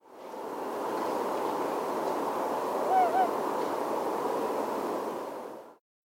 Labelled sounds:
Tundra Swan (Cygnus columbianus)
- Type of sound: nocturnal flight call
- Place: Stockholm, Stockholm Municipality, Stockholms län, Sweden
- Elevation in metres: 40
- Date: 2021-03-23 21:30